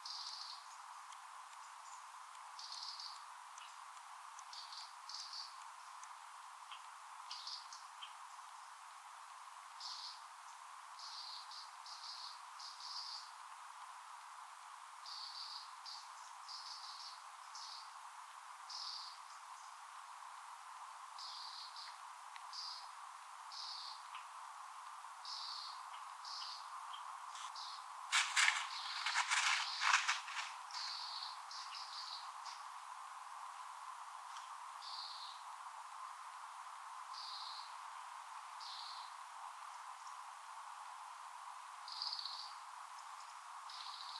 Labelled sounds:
Red-breasted Flycatcher (Ficedula parva)
- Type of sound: call